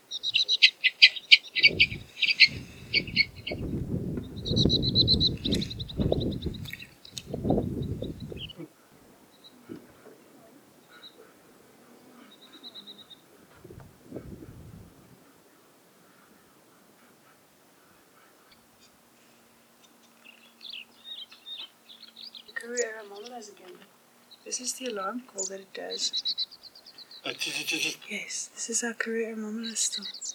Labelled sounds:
Karoo Eremomela (Eremomela gregalis)
- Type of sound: call
- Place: Prins Albert (near Prince Albert), Central Karoo DC, Western Cape, South Africa
- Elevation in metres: 600
- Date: 2019-03-25 06:30
- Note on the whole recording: Birds calling from karoo bushes outside of Prince Albert Hamlet